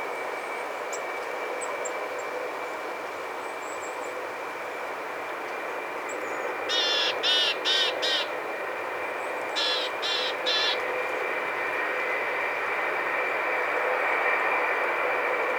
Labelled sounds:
Willow Tit (Poecile montanus)